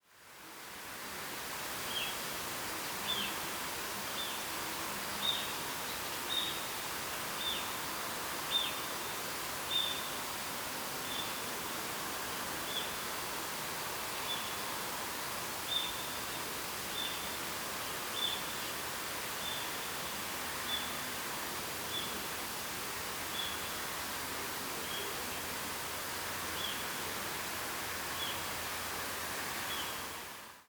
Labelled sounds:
Little Owl (Athene noctua)
- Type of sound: call
- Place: Urbanização Mato Santo Espírito, Tavira, Faro, Portugal
- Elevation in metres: 30
- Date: 2020-10-24 23:52